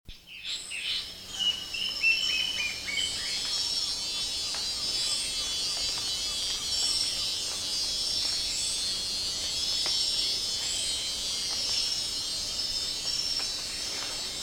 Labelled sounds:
Guianan Warbling Antbird (Hypocnemis cantator)
- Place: PNN Chiribiquete, cunaré- Amú, Colombia
- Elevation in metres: 350
- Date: 2001-01-02